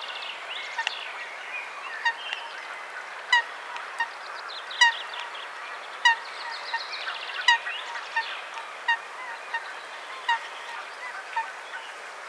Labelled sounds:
Eurasian Coot (Fulica atra)
- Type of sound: call